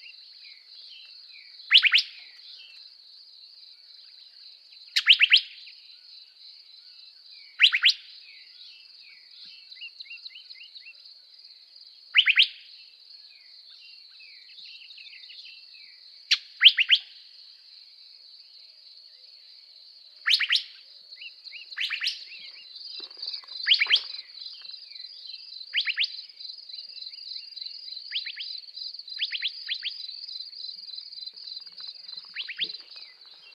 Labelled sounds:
Curve-billed Thrasher (Toxostoma curvirostre)
- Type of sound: call